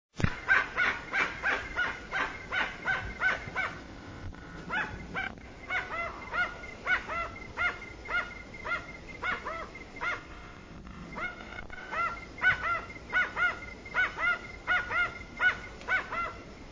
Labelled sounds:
Dusky-legged Guan (Penelope obscura)
- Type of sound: m call
- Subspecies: bronzina
- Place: Parque Nacional do Itatiaia, State of Rio de Janeiro, -22.26, -44.36, Brazil
- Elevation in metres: 800
- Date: 2000-07-21 18:00